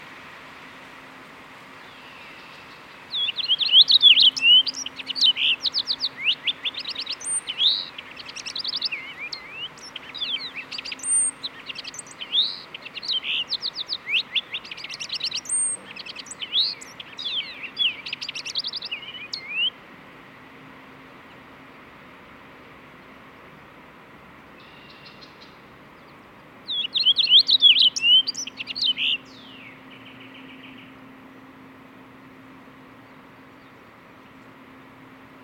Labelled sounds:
Purple Finch (Haemorhous purpureus)
- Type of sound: song
- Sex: male
- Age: adult
- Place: Cow Path Lane, Hollis, Hillsborough County, New Hampshire, United States
- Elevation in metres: 90
- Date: 2021-04-26 05:30